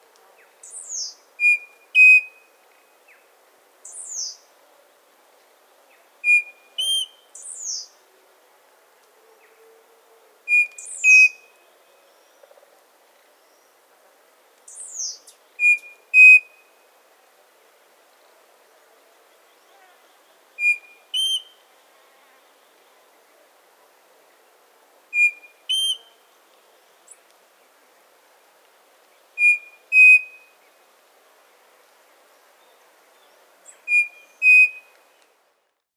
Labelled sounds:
Striped Cuckoo (Tapera naevia)
- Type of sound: song
- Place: Piojo, Atlántico, Colombia
- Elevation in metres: 440
- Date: 2018-11-25 11:30